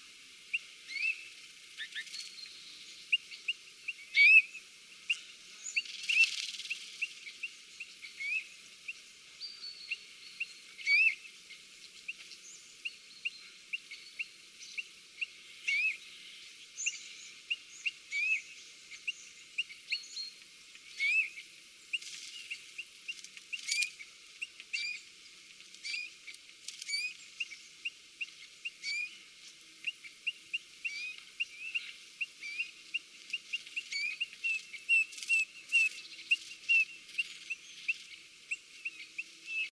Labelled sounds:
Eurasian Bullfinch (Pyrrhula pyrrhula)
- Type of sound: call